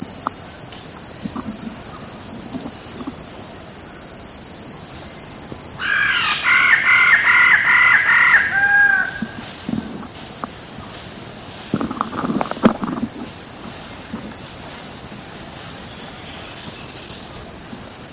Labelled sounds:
Standardwing (Semioptera wallacii)
- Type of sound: song
- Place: Halmahera; near Domato (Kali Batu Putih), Indonesia
- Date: 1991-11-28
- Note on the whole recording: Previously published on AVoCet as AV5599. Certainty: 100%. ID determined by: not specifically indicated; recordist normally sees birds recorded and indicates if any question. Response to playback. GPS: estimate from Google Earth